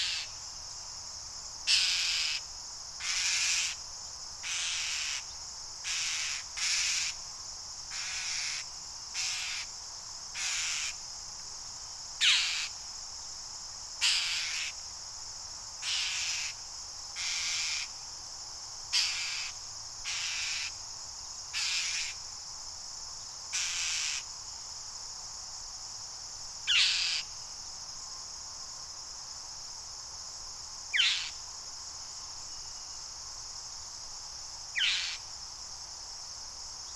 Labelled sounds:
Northern Mockingbird (Mimus polyglottos)
- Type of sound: alarm call